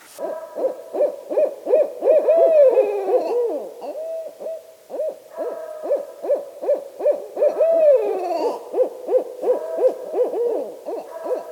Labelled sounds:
Barred Owl (Strix varia)
- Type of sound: duet